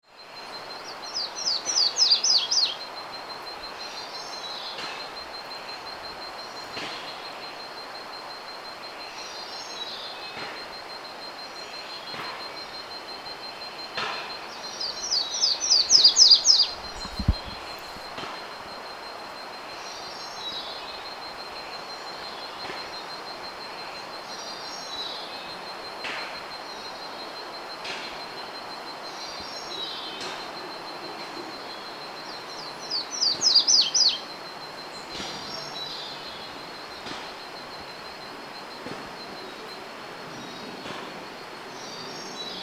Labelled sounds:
Slate-throated Whitestart (Myioborus miniatus)
- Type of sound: song
- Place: Cusuco National Park, Honduras
- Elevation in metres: 650
- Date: 2016-06-26 17:00